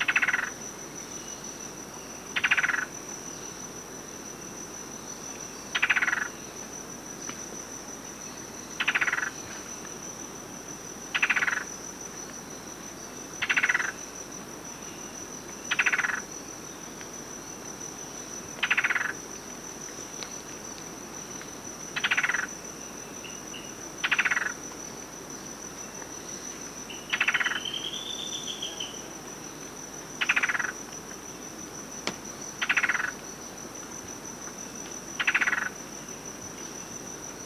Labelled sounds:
Slaty Spinetail (Synallaxis brachyura)
- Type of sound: song